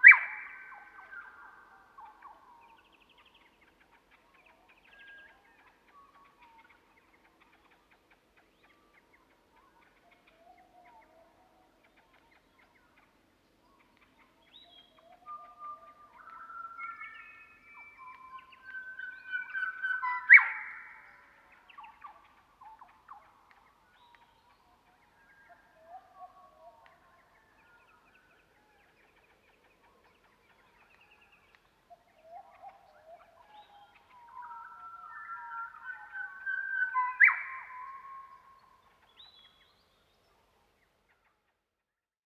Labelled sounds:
Grey Shrikethrush (Colluricincla harmonica)
- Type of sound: song